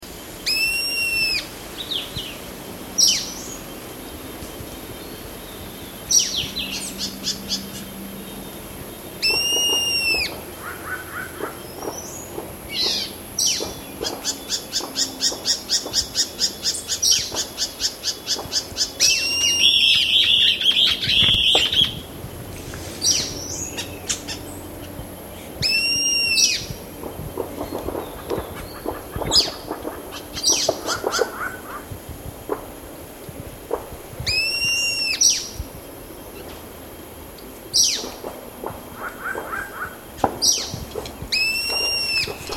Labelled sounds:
Rusty-margined Flycatcher (Myiozetetes cayanensis)
- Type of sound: call
- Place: Old Gamboa Road, Panama Province, Panama
- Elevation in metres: 100
- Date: 2007-05-30 11:00